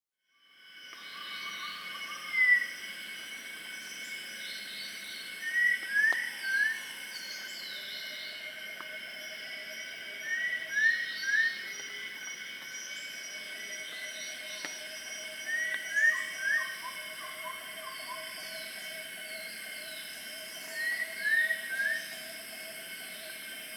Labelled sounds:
Rufous-tailed Shama (Copsychus pyrropygus)
- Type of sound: song
- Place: Tawau Hills Park HQ, Sabah, Malaysia
- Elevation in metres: 280
- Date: 2019-09-10 07:00
- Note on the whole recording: Bird singing just after dawn